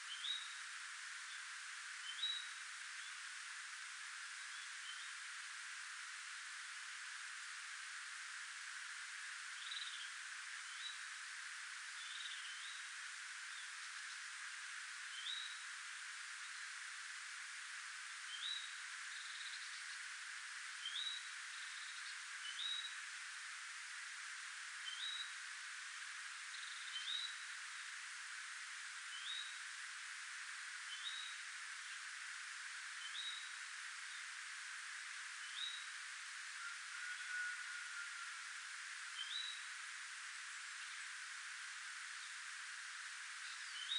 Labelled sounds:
Eurasian Siskin (Spinus spinus)